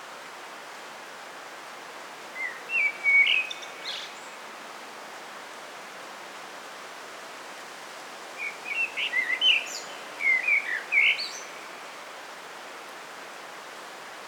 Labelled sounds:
Common Blackbird (Turdus merula)
- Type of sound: song